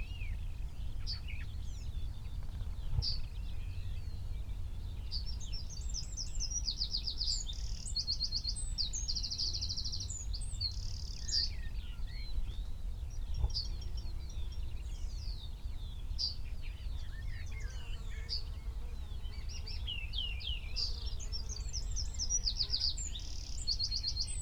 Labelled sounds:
Song Thrush (Turdus philomelos)
- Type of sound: song